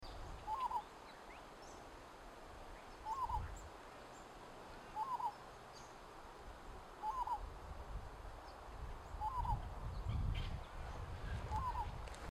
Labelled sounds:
Peaceful Dove (Geopelia placida)
- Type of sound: call
- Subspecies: placida
- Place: Aldinga Beach, South Australia, Australia
- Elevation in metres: 20
- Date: 2014-01-25 14:00
- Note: A bird calling from bushland